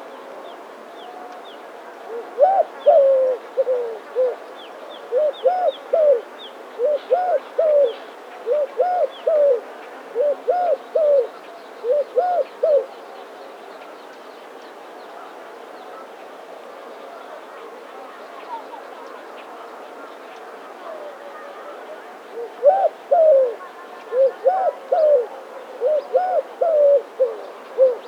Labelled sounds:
Burmese Collared Dove (Streptopelia xanthocycla)
- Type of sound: song